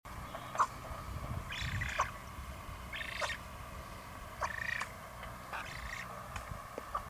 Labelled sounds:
Eurasian Spoonbill (Platalea leucorodia)
- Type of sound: chick call
- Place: saldi pond amreli gujarat india, India
- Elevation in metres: 0
- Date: 2011-12-25